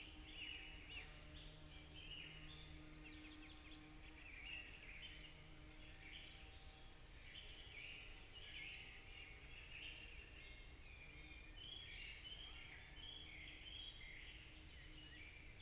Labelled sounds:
Common Blackbird (Turdus merula)
- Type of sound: evening alarm